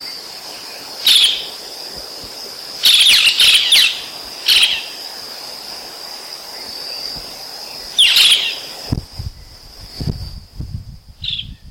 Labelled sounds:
Boat-billed Flycatcher (Megarynchus pitangua)
- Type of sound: call
- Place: Parque Naciones Unidas, Tegucigalpa, Francisco Morazán, Honduras
- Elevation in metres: 1300
- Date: 2015-06-06 08:00